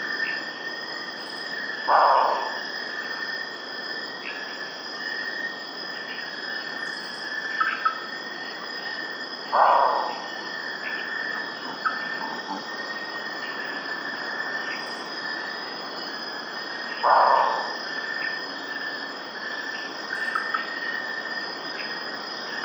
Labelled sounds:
Philippine Frogmouth (Batrachostomus septimus)
- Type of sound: call